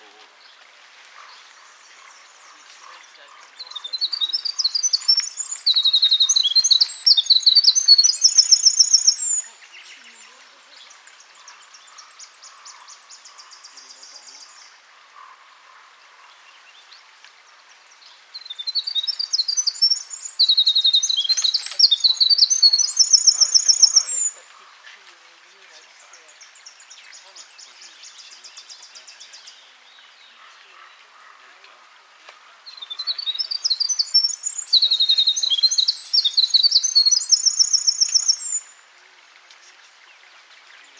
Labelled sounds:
Winter Wren (Troglodytes hiemalis)
- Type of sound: song
- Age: adult
- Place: Parc national de l'Île-Bonaventure-et-du-Rocher-Percé, Percé, Québec, Canada
- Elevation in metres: 100
- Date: 2023-06-22 10:00